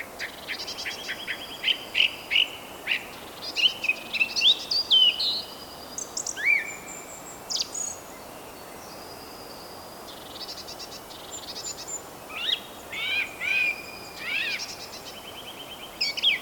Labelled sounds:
Song Thrush (Turdus philomelos)
- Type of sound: song